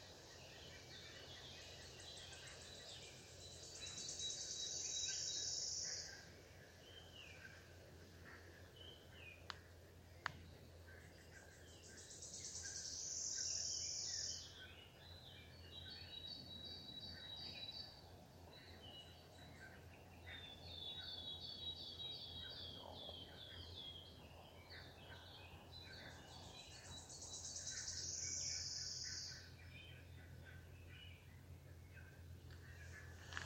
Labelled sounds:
Wood Warbler (Phylloscopus sibilatrix)
- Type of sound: song